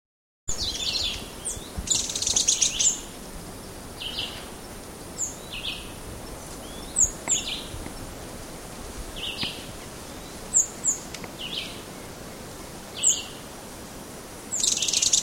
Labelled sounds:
Minas Gerais Tyrannulet (Phylloscartes roquettei)
- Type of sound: song
- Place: Caetité, state of Bahia, 5 Km south from Brejinho das Ametistas, Brazil
- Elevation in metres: 950
- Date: 2014-01-18 09:30